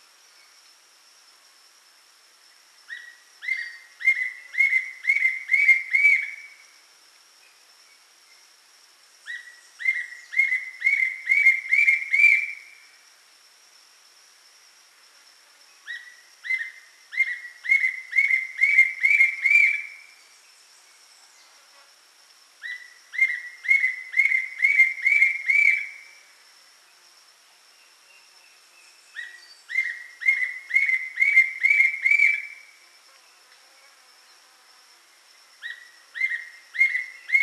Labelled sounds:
Bright-rumped Attila (Attila spadiceus)
- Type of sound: song